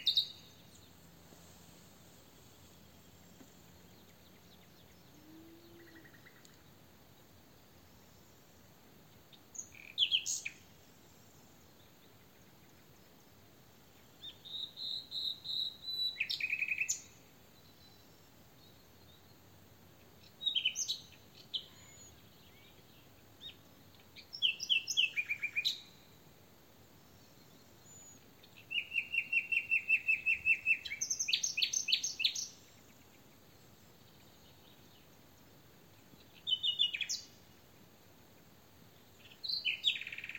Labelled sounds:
Common Nightingale (Luscinia megarhynchos)
- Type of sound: song